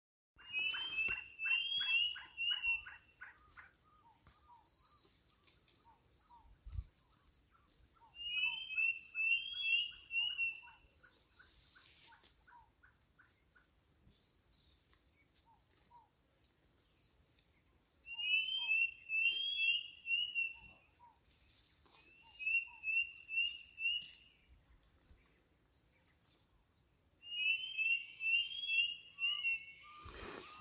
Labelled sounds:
Striped Cuckoo (Tapera naevia)
- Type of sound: call
- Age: adult
- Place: Piojó, Atlantico, Colombia
- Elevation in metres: 60
- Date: 2022-03-22 08:00
- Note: Especie registrada en borde camino terciario, zona de matorrales secos y ganadería. Pico de la temporada seca en la región